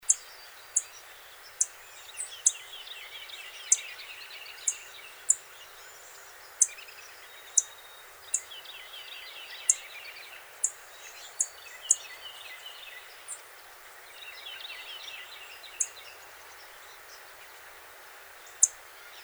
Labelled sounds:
Field Sparrow (Spizella pusilla)
- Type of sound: alarm call
- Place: Lower Moreland (near Huntingdon Valley), Montgomery, Pennsylvania, United States
- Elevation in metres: 40
- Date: 2013-11-02 08:45